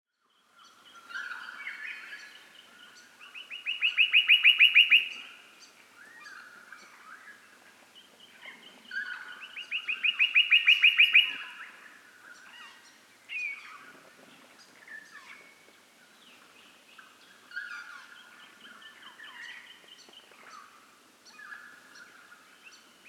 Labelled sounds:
White-throated Treecreeper (Cormobates leucophaea)
- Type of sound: call
- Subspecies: leucophaea
- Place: The Pilliga, New South Wales, Australia
- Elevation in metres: 320
- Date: 2020-06-27 07:30